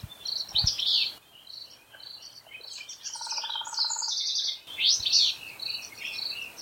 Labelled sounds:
Willow Flycatcher (Empidonax traillii)
- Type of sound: song
- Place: Putah Creek Riparian Area, Davis, Yolo Cty, California, United States
- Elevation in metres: 20
- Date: 2019-06-01 09:00